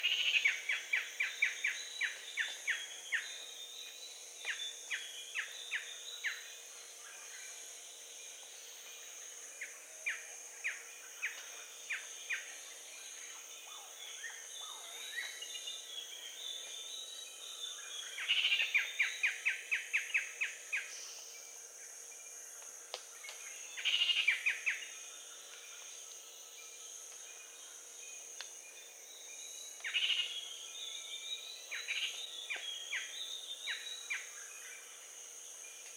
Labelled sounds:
Icterine Greenbul (Phyllastrephus icterinus)
- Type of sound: call
- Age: adult
- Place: Bomassa research camp. WCS headquarters for Nouabalé-Ndoki National Park, Congo (Brazzaville)
- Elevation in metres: 360
- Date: 1994-05-14 10:30